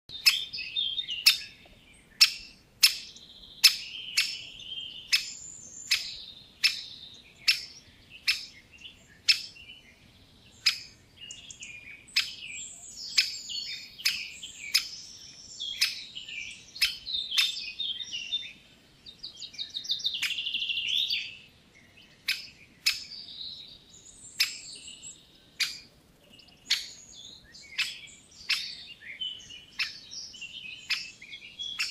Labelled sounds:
Great Spotted Woodpecker (Dendrocopos major)
- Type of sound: call
- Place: Brandenburg (near Heidesee), Brandenburg, Germany
- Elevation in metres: 50
- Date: 2017-07-05 05:22